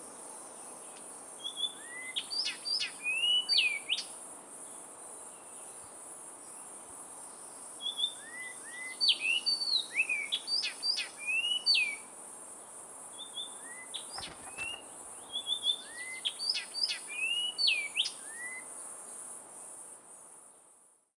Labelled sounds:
Mountain Yellow Warbler (Iduna similis)
- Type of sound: song